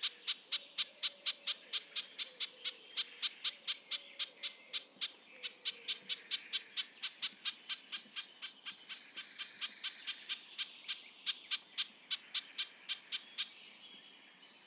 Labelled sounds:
Garden Warbler (Sylvia borin)
- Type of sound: alarm call